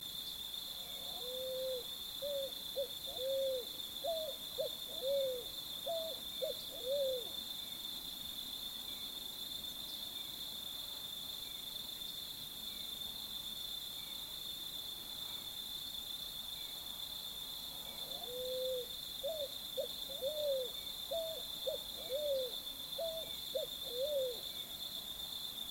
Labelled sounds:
Picazuro Pigeon (Patagioenas picazuro)
- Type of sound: song
- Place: Brasília, Brasilia, Distrito Federal, Brazil
- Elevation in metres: 1100
- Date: 2014-01-26 06:38
- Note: Recorder: SongMeter2 Sound details: originally wave form, stereo, 96 kHz sample rate and 16 bits. Converted to MP3 with Audacity software. No filter applied. Type of vegetation: woodland savanna (Cerrado)